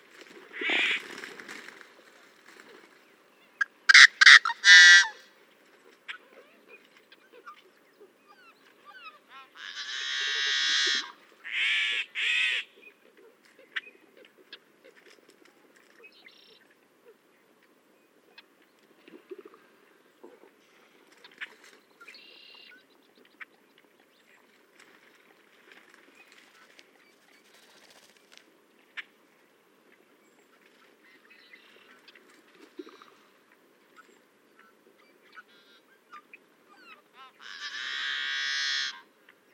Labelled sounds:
Yellow-headed Blackbird (Xanthocephalus xanthocephalus)